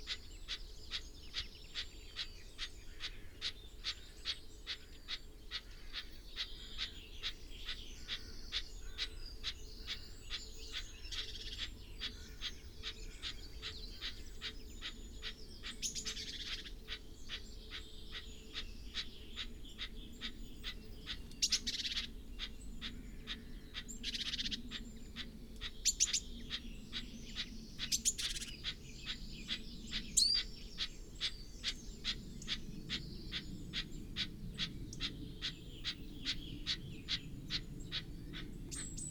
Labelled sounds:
Red-legged Partridge (Alectoris rufa)
- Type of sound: call